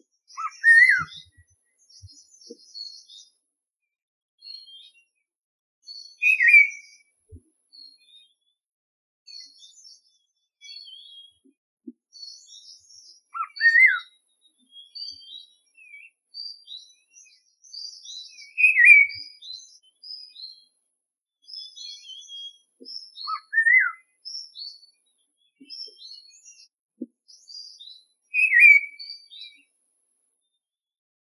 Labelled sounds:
Grey-sided Laughingthrush (Pterorhinus caerulatus)
- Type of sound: song